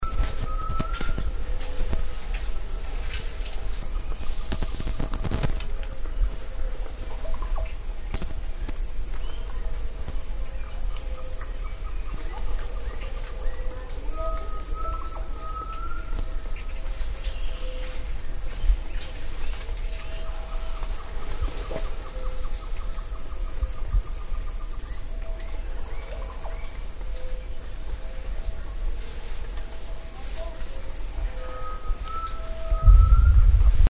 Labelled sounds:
Undulated Tinamou (Crypturellus undulatus)
- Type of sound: song
- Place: San Jose de Guaviare - Departamento del Guaviare, Colombia
- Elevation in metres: 50
- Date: 2012-06-28 08:39